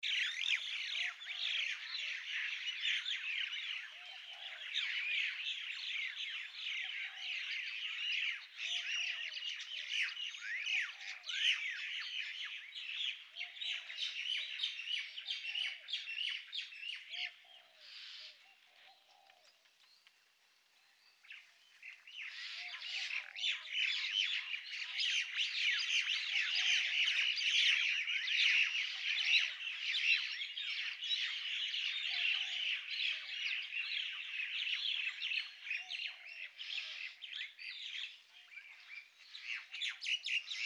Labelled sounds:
Crested Myna (Acridotheres cristatellus)
- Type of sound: call, song
- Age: adult
- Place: Shanghai Zoo, Shanghai Shi, China
- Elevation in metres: 10
- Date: 2023-02-05 06:57
- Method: in net